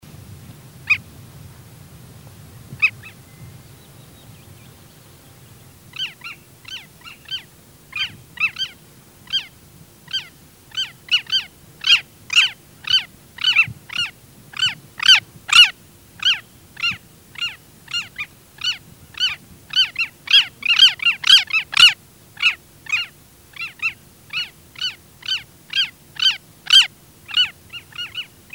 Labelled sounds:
Long-tailed Jaeger (Stercorarius longicaudus)
- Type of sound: call
- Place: Pallastunturi, Finland
- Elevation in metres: 500
- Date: 1982-07-03
- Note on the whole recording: Ref. tape A 305-308